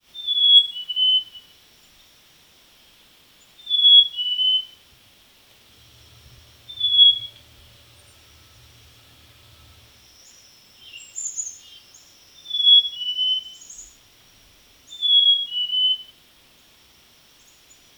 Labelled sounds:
Black-capped Chickadee (Poecile atricapillus)
- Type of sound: song
- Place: Minden Hills (near Minden), Haliburton County, Ontario, Canada
- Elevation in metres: 260
- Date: 2018-07-24 06:00